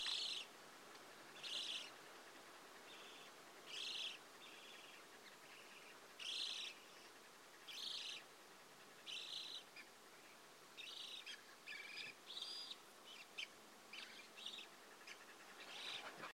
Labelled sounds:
African Sacred Ibis (Threskiornis aethiopicus)
- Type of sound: begging call
- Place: Grahamstown, Western District, Eastern Cape, South Africa
- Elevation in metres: 320
- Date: 2015-03-13 16:30
- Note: Small chicks in a nest in a tall Eucalyptus tree begging to be fed